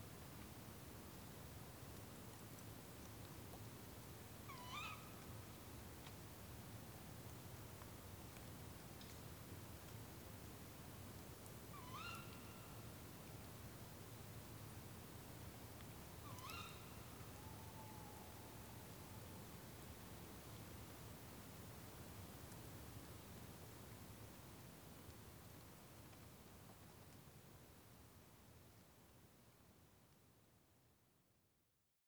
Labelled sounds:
Tawny Owl (Strix aluco)